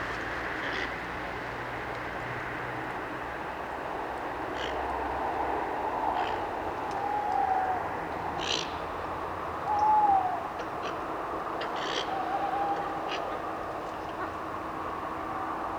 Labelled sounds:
Western Cattle Egret (Bubulcus ibis)
- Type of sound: nocturnal flight call
- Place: Arrondissement de Quimper (near Pont-Croix), Finistère, Bretagne, France
- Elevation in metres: 0
- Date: 2023-12-17 05:30